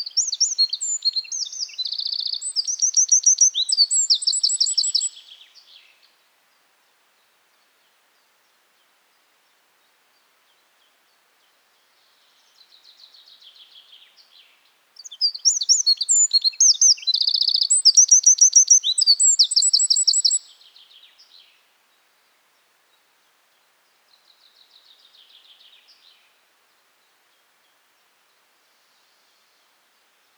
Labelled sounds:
Eurasian Wren (Troglodytes troglodytes)
- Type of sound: song